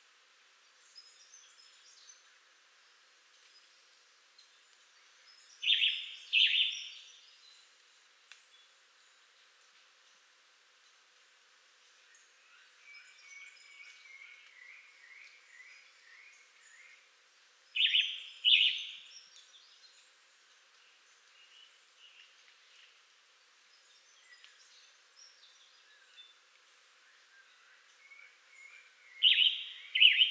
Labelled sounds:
Flame-colored Tanager (Piranga bidentata)
- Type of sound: song